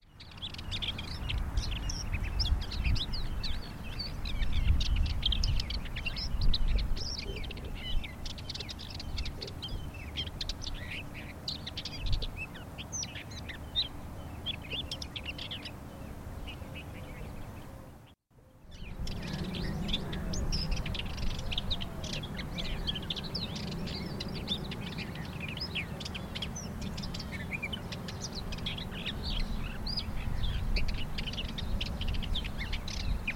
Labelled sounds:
Menetries's Warbler (Curruca mystacea)
- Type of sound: song
- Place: Lulu Island, Abu Dhabi, United Arab Emirates
- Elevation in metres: 0
- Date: 2016-02-19 09:30